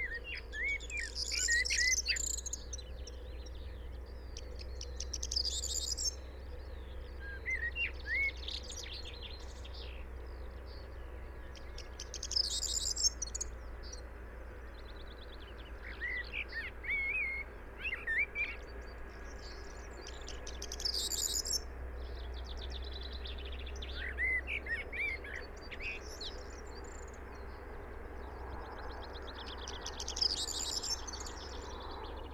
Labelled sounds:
Corn Bunting (Emberiza calandra)
- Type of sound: song